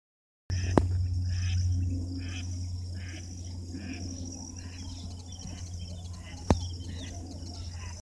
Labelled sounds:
Indian Spot-billed Duck (Anas poecilorhyncha)
- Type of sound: call
- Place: Kanchipuram, Tamil Nadu, India
- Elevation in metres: 40
- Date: 2017-09-17 06:00